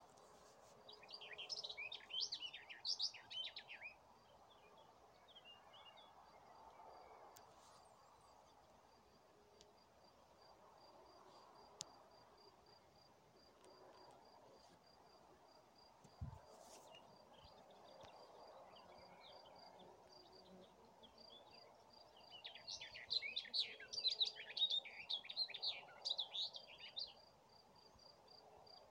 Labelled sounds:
Barred Warbler (Curruca nisoria)
- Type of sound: song
- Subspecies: nisoria
- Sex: male
- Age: adult
- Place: Kupina, Općina Oprisavci, Brodsko-posavska županija, Croatia
- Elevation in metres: 80
- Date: 2020-05-04 11:00